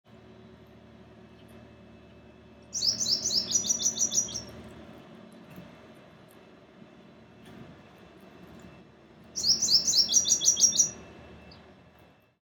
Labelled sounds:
Purple Sunbird (Cinnyris asiaticus)
- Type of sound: call, song
- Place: Bushehr Province, Iran
- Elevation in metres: 20
- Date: 2017-06-08 18:44